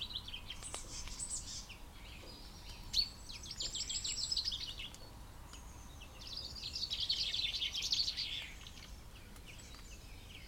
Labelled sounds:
Common Chaffinch (Fringilla coelebs)